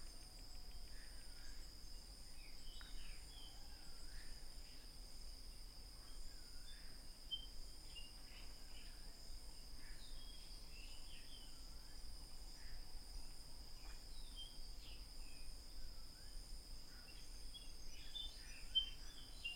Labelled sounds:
Northern Fantail (Rhipidura rufiventris)
- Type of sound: song